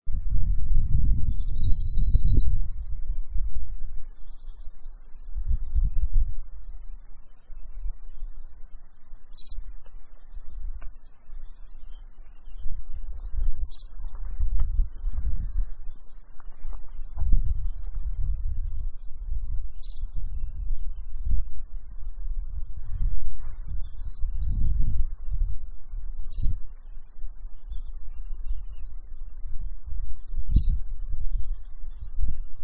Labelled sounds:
Cordoba Cinclodes (Cinclodes comechingonus)
- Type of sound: call, song
- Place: Punilla, Córdoba, Argentina
- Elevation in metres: 1900
- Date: 2018-11-25 11:57
- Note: unprocessed